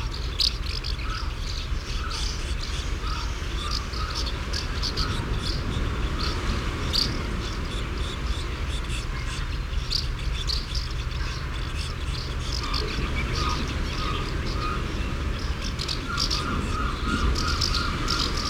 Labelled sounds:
Common House Martin (Delichon urbicum)